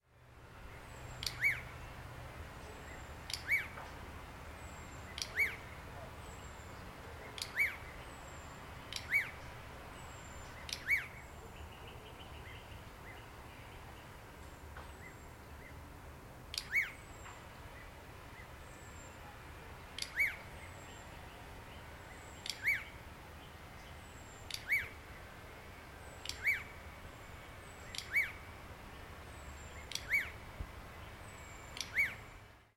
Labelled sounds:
Black-backed Puffback (Dryoscopus cubla)
- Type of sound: call
- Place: Mbombela (near White River), Ehlanzeni, Mpumalanga, South Africa
- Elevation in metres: 900
- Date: 2017-03-27 08:00
- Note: Calling from tall, lush garden